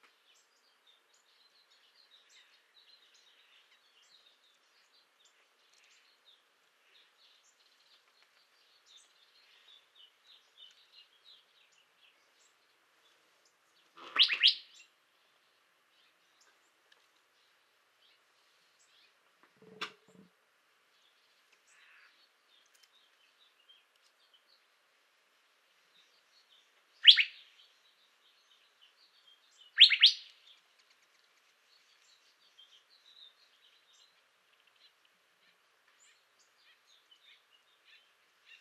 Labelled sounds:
Curve-billed Thrasher (Toxostoma curvirostre)